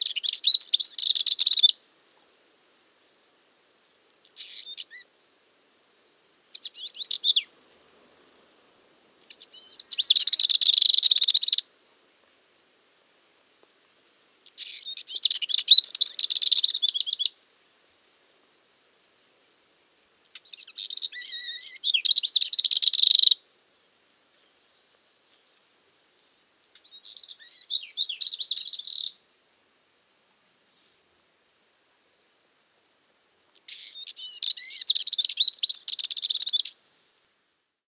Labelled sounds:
Marmora's Warbler (Curruca sarda)
- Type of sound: song